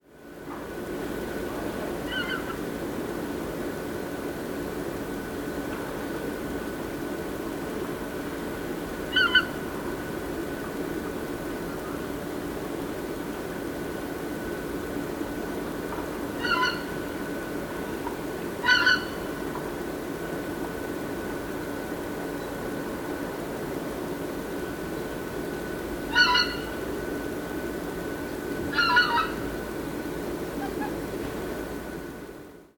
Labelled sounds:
Greater White-fronted Goose (Anser albifrons)
- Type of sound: nocturnal flight call
- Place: Uppsala, Uppsala, Uppsala län, Sweden
- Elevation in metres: 30
- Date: 2022-03-15 19:04